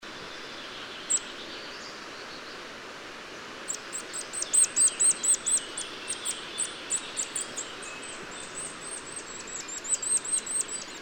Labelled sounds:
Eurasian Nuthatch (Sitta europaea)
- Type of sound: call
- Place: Fageda de la Grevolosa, Osona, Catalunya, Spain
- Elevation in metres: 1000
- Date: 2019-06-15 09:00
- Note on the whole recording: Several types of calls. Adult and fledgling. Probably some calls are uttered by the fledgling